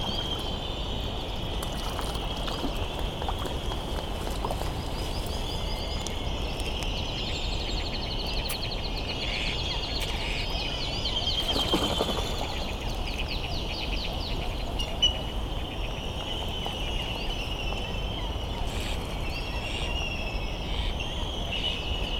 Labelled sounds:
Laysan Duck (Anas laysanensis)
- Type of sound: call